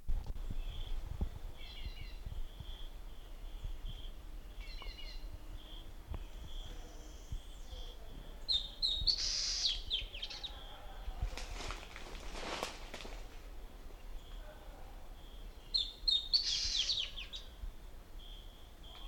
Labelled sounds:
Streak-headed Antbird (Drymophila striaticeps)
- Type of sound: song